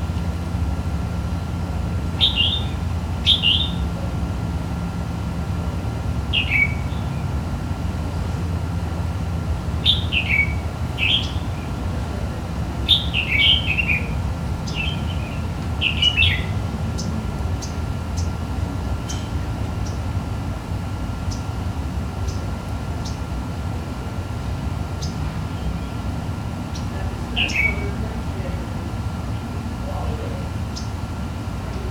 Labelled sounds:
Red-whiskered Bulbul (Pycnonotus jocosus)
- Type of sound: song